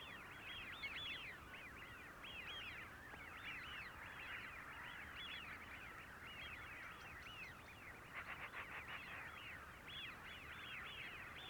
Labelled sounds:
Eurasian Wigeon (Mareca penelope)
- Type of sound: call